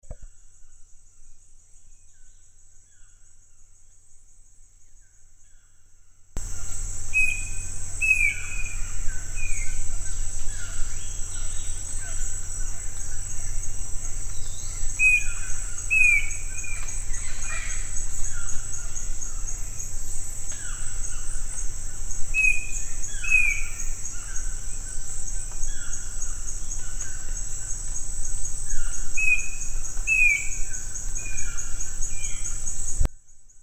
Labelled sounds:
Chestnut-backed Antbird (Poliocrania exsul)
- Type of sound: call
- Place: Pipeline Road, Colon, Panama
- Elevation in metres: 50
- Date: 2011-06-29